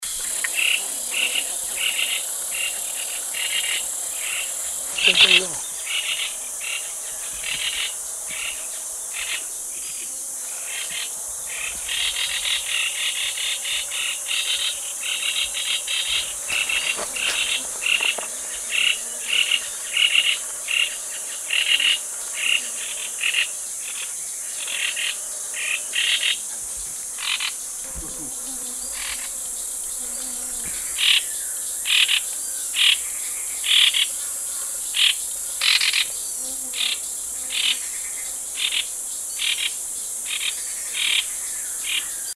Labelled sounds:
Blue Vanga (Cyanolanius madagascarinus)
- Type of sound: call
- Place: Ankarafantsika National Park, Mahajanga Province, Madagascar
- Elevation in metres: 180
- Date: 2013-12-04 10:00